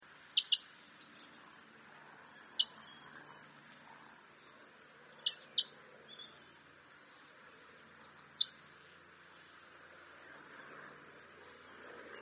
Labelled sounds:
European Robin (Erithacus rubecula)
- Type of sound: call
- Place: Torrent del Castell, PN.Montserrat, Spain
- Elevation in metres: 440
- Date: 2014-10-11 10:38